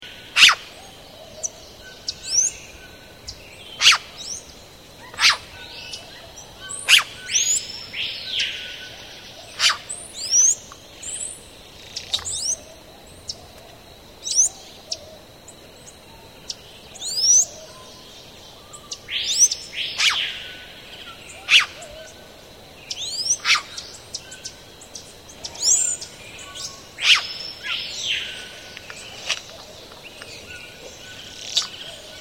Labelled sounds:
Red-rumped Cacique (Cacicus haemorrhous)
- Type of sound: call
- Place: Serranía Bala, Pilón Lajas Biosphere Reserve, Beni, Bolivia
- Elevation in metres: 350
- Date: 1996-10-08 7:07
- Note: A single bird, flying from tree to tree and looking around